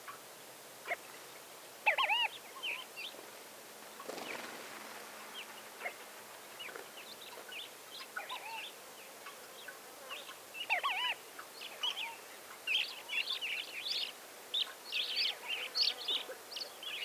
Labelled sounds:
Namaqua Sandgrouse (Pterocles namaqua)
- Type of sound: call